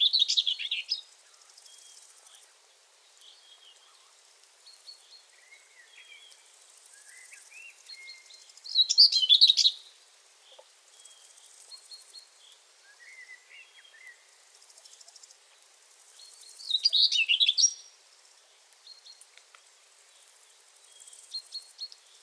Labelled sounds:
Common Whitethroat (Curruca communis)
- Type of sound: song